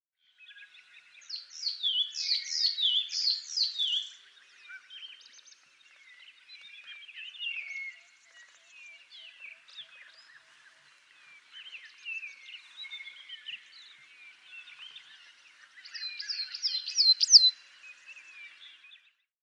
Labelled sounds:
Golden-breasted Bunting (Emberiza flaviventris)
- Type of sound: song
- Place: Ladysmith area, Kwazulu-Natal, South Africa
- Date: 2014-10-27 08:00